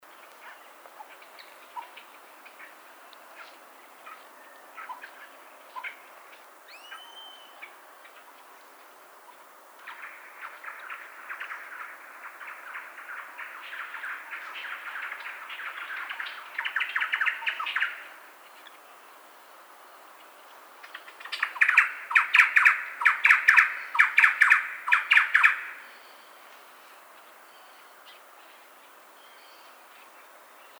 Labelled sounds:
Thrush-like Wren (Campylorhynchus turdinus)
- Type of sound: call, song
- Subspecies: unicolor
- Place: Jardin Botanico Santa Cruz, Bolivia
- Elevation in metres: 400
- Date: 2007-06-29 07:00